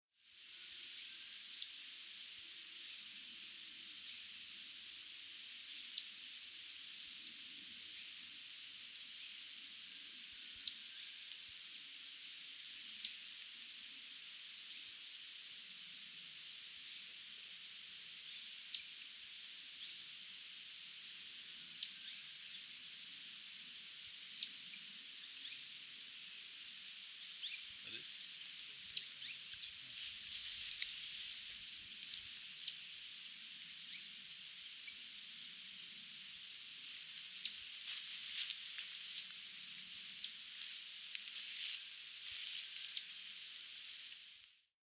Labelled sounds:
Streak-headed Antbird (Drymophila striaticeps)
- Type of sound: call
- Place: R.N. Rio Blanco, Caldas, Colombia
- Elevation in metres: 2600
- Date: 2009-12-30 09:40